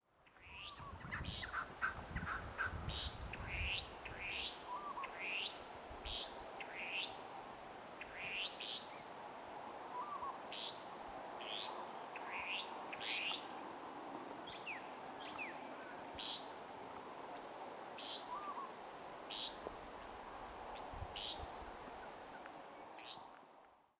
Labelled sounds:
Restless Flycatcher (Myiagra inquieta)
- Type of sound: call
- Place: Monarto Woodlands, The Rural City of Murray Bridge, South Australia, Australia
- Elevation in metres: 200
- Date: 2020-07-26 14:00